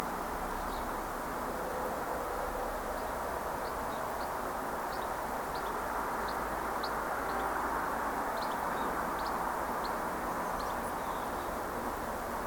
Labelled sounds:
European Goldfinch (Carduelis carduelis)
- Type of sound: flight call
- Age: adult
- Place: Great Britain (near Highbridge), Somerset, England, United Kingdom
- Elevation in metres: 10
- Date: 2022-10-08 07:36